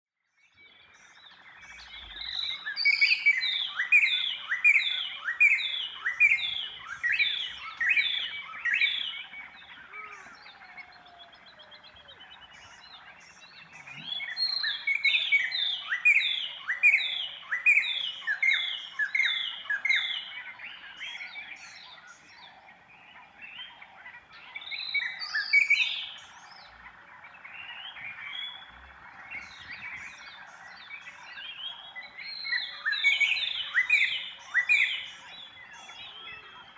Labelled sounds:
White-browed Robin-Chat (Cossypha heuglini)
- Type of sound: song
- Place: Kafue National Park, Zambia
- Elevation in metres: 1100
- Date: 2023-08-21 07:00